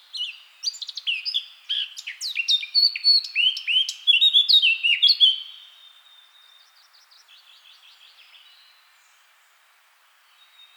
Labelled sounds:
Eurasian Blackcap (Sylvia atricapilla)
- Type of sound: song